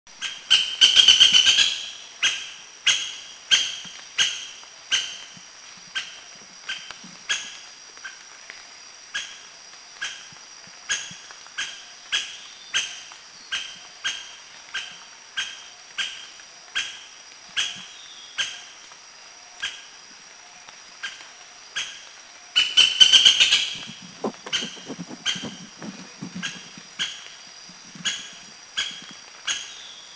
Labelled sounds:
Streak-breasted Woodpecker (Picus viridanus)
- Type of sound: call
- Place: Trail to Krung Ching Waterfall, Khao Luang National Park, Thailand
- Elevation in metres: 300
- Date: 2009-12-28 06:30